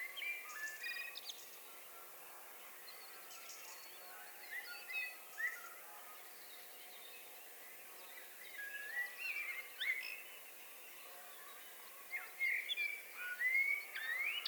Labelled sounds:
Common Blackbird (Turdus merula)